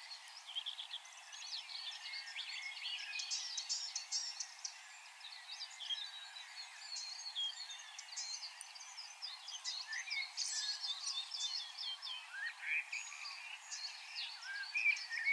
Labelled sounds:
Common Blackbird (Turdus merula)
- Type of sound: song